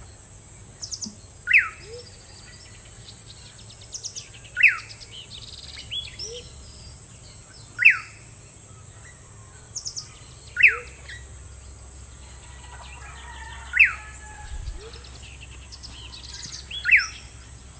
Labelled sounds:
Buff-breasted Wren (Cantorchilus leucotis)
- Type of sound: song